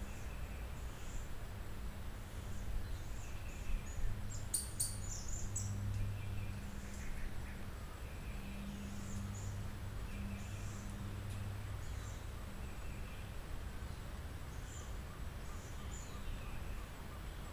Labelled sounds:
Red-capped Manakin (Ceratopipra mentalis)
- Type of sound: song